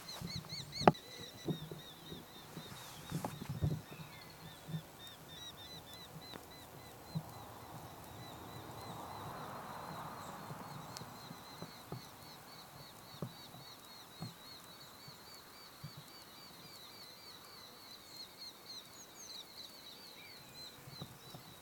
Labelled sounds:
Eurasian Hobby (Falco subbuteo)
- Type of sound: call, flight call
- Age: adult, juvenile
- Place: Arrondissement de Château-Gontier (near Mée), Mayenne, Pays de la Loire, France
- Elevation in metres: 50
- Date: 2021-09-04 10:30